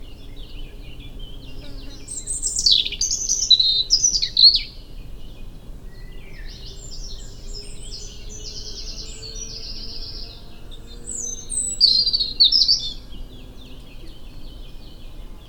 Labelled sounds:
European Robin (Erithacus rubecula)
- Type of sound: song
- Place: Agos-Vidalos, Hautes-Pyrénées, Languedoc-Roussillon Midi-Pyrénées, France
- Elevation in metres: 600
- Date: 2016-06-09 09:30
- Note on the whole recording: Recorded with Tascam DR05 and amplified parabole Wildtronics, mono model - Normalized with Audacity - Habitat : oak trees. During a training in ornithology in Pyrenean mountains